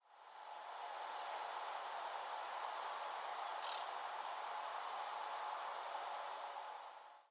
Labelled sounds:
Baillon's Crake (Zapornia pusilla)
- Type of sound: nocturnal flight call
- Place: Bekemaheerd, Groningen, Groningen, Netherlands
- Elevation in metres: 0
- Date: 2020-05-13 00:30